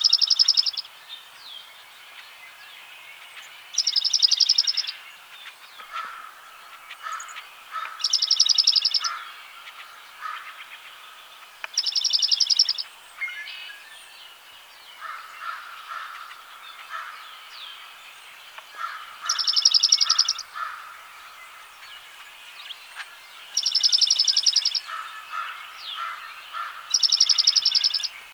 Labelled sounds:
Dark-eyed Junco (Junco hyemalis)
- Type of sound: call